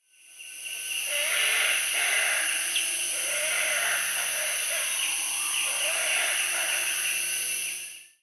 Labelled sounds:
Black Hornbill (Anthracoceros malayanus)
- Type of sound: call
- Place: Taman Negara, Sungai Relau, Merapoh, Pahang, Malaysia
- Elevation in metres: 180
- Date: 2014-03-04 09:00